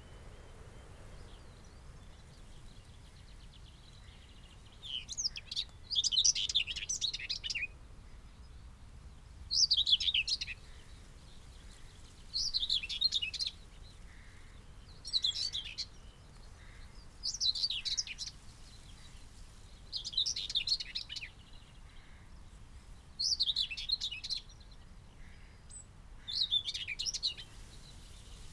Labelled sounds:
Common Whitethroat (Curruca communis)
- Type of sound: song